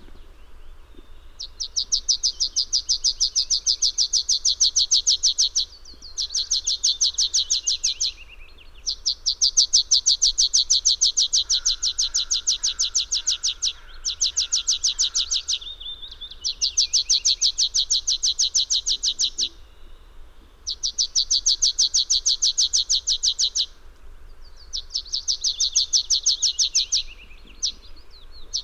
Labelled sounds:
Meadow Pipit (Anthus pratensis)
- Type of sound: song